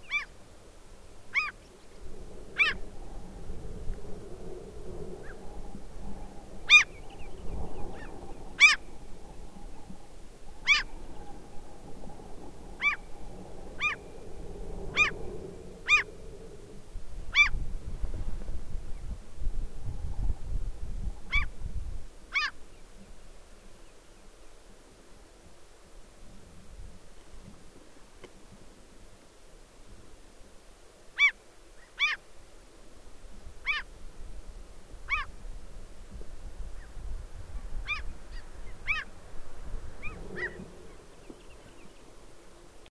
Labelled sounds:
Common Gull (Larus canus)
- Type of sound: call